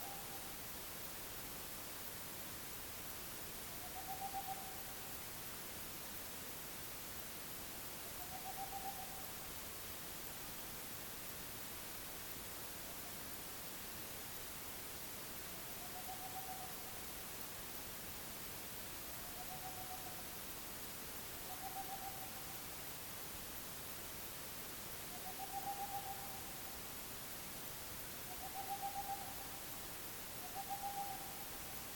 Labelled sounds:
Boreal Owl (Aegolius funereus)
- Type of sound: song